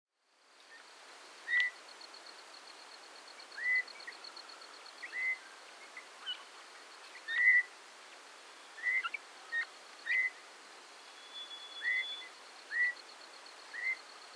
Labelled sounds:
Spiny-cheeked Honeyeater (Acanthagenys rufogularis)
- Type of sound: call
- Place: Stud Creek, Sturt National Park, New South Wales, Australia
- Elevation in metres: 120
- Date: 2020-08-28 17:00